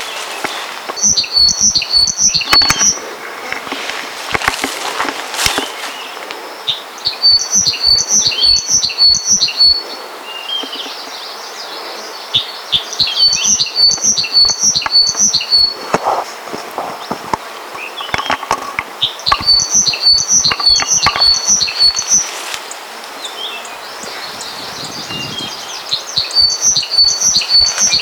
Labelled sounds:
Forest Wagtail (Dendronanthus indicus)